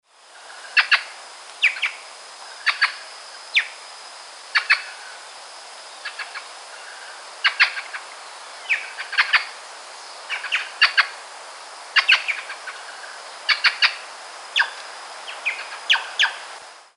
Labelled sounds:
Plush-crested Jay (Cyanocorax chrysops)
- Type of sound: song
- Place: Reserva Cruce Caballero, Misiones, Argentina
- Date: 1989-12-16